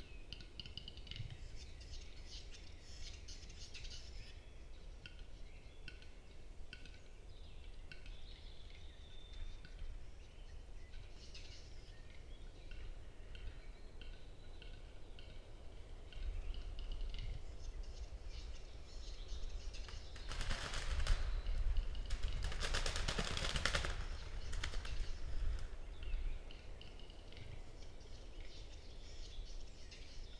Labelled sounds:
Western Capercaillie (Tetrao urogallus)
- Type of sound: song